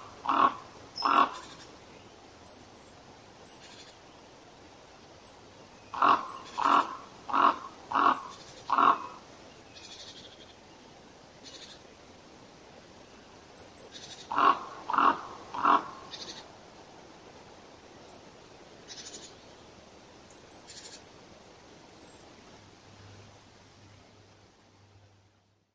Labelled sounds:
Northern Raven (Corvus corax)
- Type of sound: call